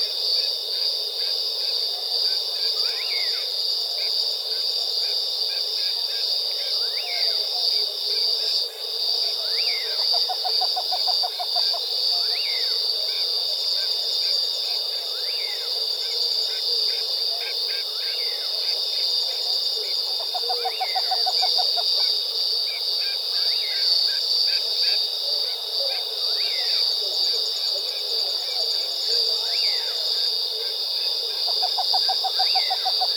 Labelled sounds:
Pacific Screech Owl (Megascops cooperi)
- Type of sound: song